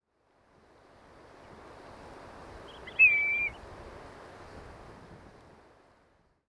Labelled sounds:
Grey Plover (Pluvialis squatarola)
- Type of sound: nocturnal flight call
- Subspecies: squatarola
- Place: Jiuduansha Wetland National Nature Reserve, Shanghai, China
- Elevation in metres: 0
- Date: 2023-09-07 20:29